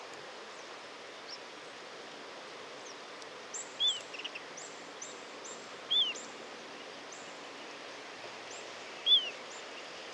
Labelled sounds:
Little Ringed Plover (Charadrius dubius)
- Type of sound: flight call
- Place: Île-de-Sein, Finistère, Bretagne, France
- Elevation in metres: 0
- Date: 2020-09-10 08:00